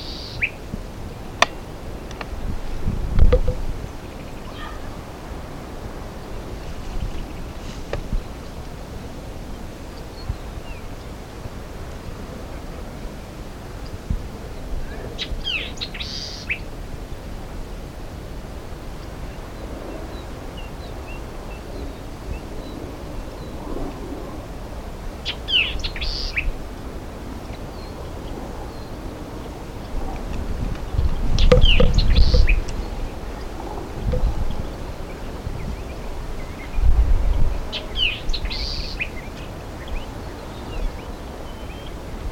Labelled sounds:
White-eyed Vireo (Vireo griseus)
- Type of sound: song